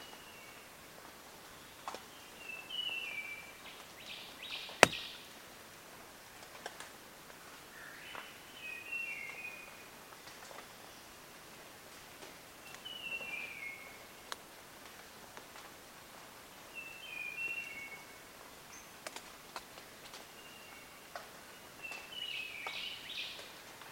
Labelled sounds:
Olive-flanked Ground Robin (Cossypha anomala)
- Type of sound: song